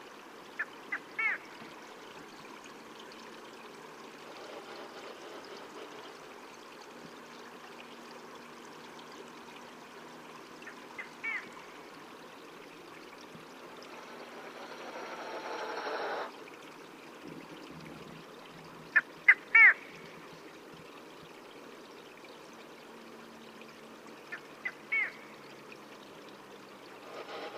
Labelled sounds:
Solitary Snipe (Gallinago solitaria)
- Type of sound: aerial display